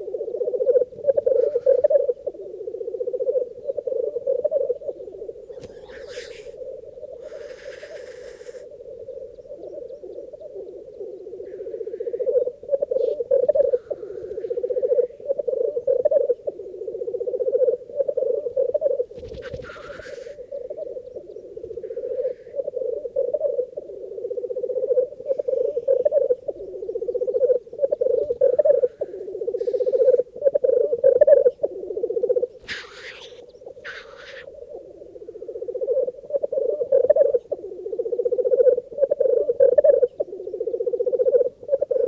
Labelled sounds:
Black Grouse (Lyrurus tetrix)
- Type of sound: display